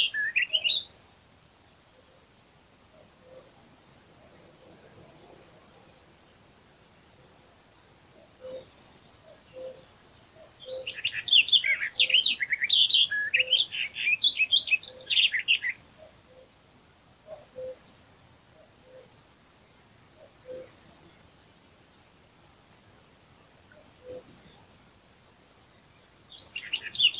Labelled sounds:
Barred Warbler (Curruca nisoria)
- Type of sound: song